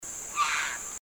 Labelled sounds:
Trumpet Manucode (Phonygammus keraudrenii)
- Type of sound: song?
- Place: Kiunga Boys Town Road, Papua New Guinea
- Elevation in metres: 50
- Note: calling at intervals from exposed top of high dead trunk